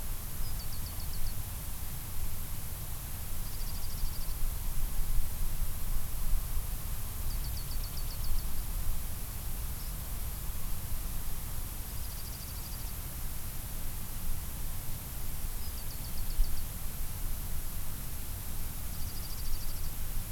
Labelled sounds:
Plumbeous Seedeater (Sporophila plumbea)
- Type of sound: song
- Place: Parque Nacional Serra da Canastra, São Roque de Minas, MG, Brazil
- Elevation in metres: 1100
- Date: 2017-01-22 05:00
- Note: Recorder: Songmeter SM2+ / Microphone: SMX-II / Amplified by factor 14.0 with Raven Pro 1.6 software. Data used in the recorder's undergraduate thesis. Universidade Federal do Rio Grande do Norte, Brazil. Part of the sound collection of the Laboratory of Bioacoustics (LaB), UFRN, Brazil